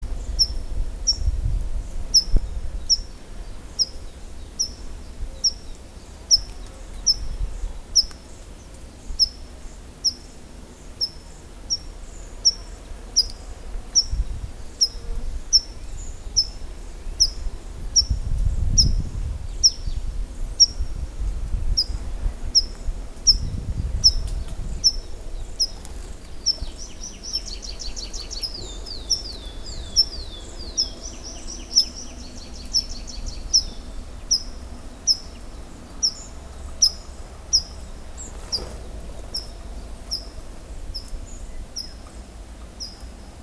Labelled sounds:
Tree Pipit (Anthus trivialis)
- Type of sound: alarm call
- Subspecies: trivialis
- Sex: female
- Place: Medvedevskiy rayon, Mari El Republic, Russian Federation
- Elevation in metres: 110
- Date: 2014-06-22 08:30